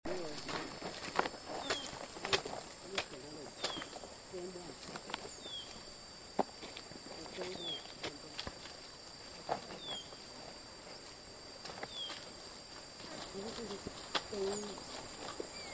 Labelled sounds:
White-fronted Black Chat (Oenanthe albifrons)
- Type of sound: call
- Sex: male
- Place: Mole NP, Kintampo South, Brong Ahafo, Ghana
- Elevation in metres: 120
- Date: 2013-04-03 15:30
- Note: Calling in savanna woodland